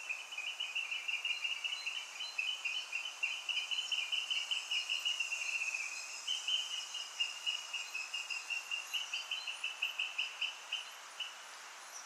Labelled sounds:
Eurasian Oystercatcher (Haematopus ostralegus)